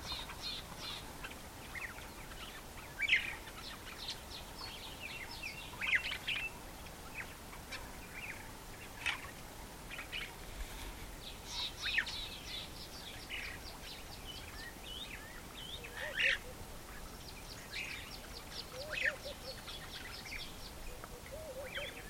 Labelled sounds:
Pale-winged Starling (Onychognathus nabouroup)
- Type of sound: call